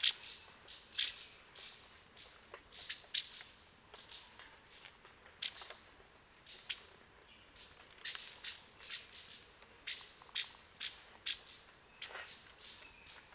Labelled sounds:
Dusky-faced Tanager (Mitrospingus cassinii)
- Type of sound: call